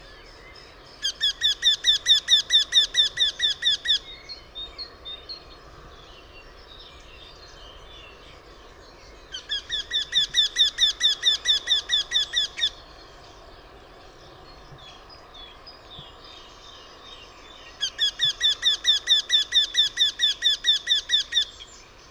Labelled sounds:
Eurasian Wryneck (Jynx torquilla)
- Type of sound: song